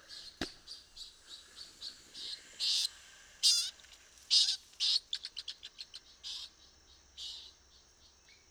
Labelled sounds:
Northern Jacana (Jacana spinosa)
- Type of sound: alarm call
- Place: UJAT Dacbiol, Villahermosa, Centro Municipality, Tabasco, Mexico
- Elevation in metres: 10
- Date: 2024-03-27 06:11